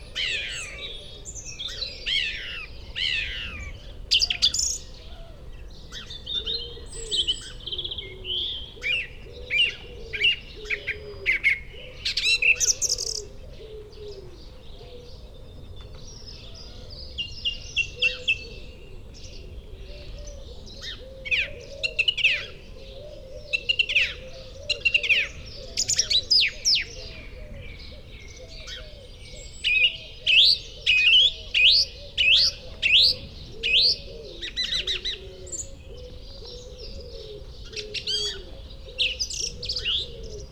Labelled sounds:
Song Thrush (Turdus philomelos)
- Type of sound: song